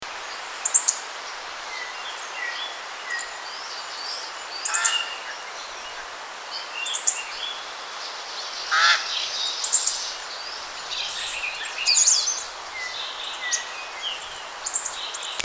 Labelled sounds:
Yellow-browed Seedeater (Crithagra whytii)
- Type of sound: call
- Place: Camp-ranger post near border, Nyika NP, Zambia
- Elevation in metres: 2200
- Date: 2015-12-02 06:57
- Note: Same bird as XC364738